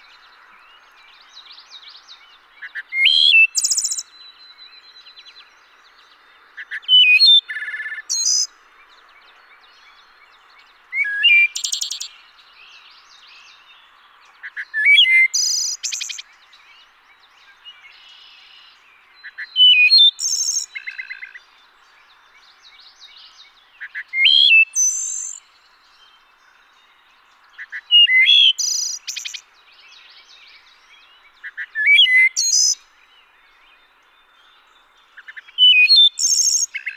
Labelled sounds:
Wood Thrush (Hylocichla mustelina)
- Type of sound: song